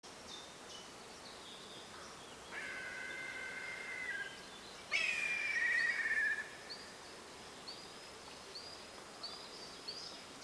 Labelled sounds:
Black Kite (Milvus migrans)
- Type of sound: call
- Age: adult
- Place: Siyava, Poretskiy Rayon, Chuvashia Republic, Russian Federation
- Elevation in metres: 80
- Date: 2023-07-09 05:00
- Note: 2-4 sec